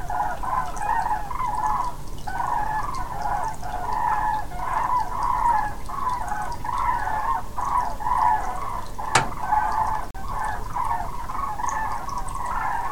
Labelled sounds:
Common Crane (Grus grus)